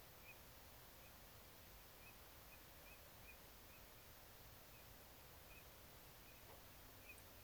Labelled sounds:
Eurasian Teal (Anas crecca)
- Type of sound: flight call
- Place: Minnertsga, Waadhoeke, Friesland, Netherlands
- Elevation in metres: 0
- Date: 2021-04-27 22:00